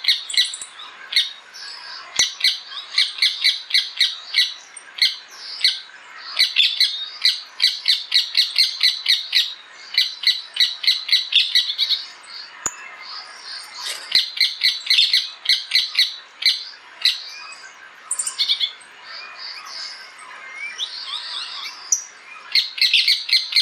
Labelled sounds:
Rufous Hornero (Furnarius rufus)
- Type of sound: alarm call